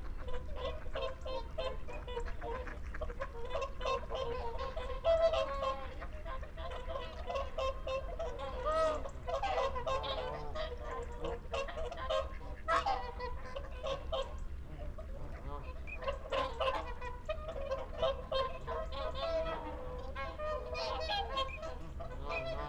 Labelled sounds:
Whooper Swan (Cygnus cygnus)